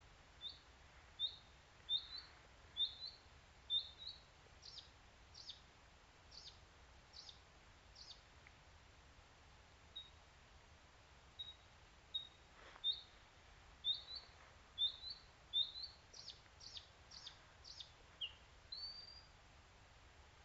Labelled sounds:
Bluethroat (Luscinia svecica)
- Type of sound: song
- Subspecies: volgae
- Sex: male
- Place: Poretskiy rayon, Chuvashia, Russian Federation
- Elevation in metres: 80
- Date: 2013-04-20 21:30